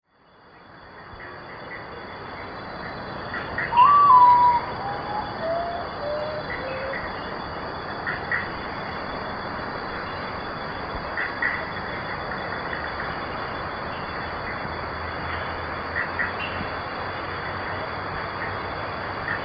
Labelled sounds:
Common Potoo (Nyctibius griseus)
- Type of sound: song
- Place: Parque Barigui, Curitiba - Paraná State, Brazil
- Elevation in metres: 934
- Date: 2011-10-17 20:57